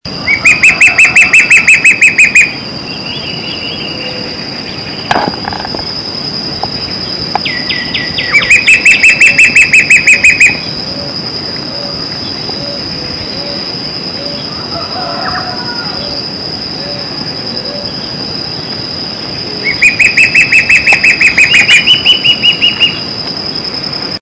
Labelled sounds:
East Amazonian Fire-eye (Pyriglena leuconota)
- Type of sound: song
- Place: Pernambuco, Pombos, Mata da Ronda, Brazil
- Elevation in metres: 368
- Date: 2005-10-10